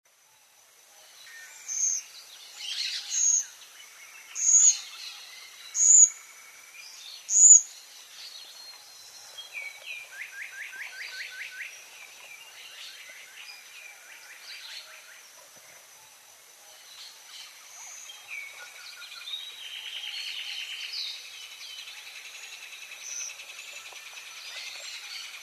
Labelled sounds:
Yellow-olive Flatbill (Tolmomyias sulphurescens)
- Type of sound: song
- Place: Volcan Casita, Nicaragua
- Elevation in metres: 300